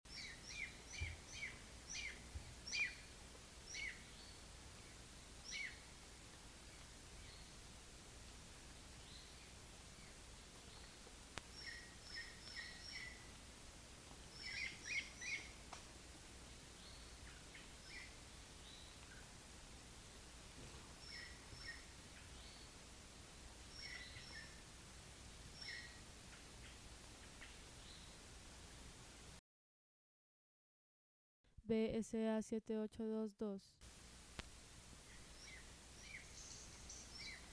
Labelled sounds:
Great Thrush (Turdus fuscater)
- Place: La Cristalina, Colombia
- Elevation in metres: 3100
- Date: 2002-02-22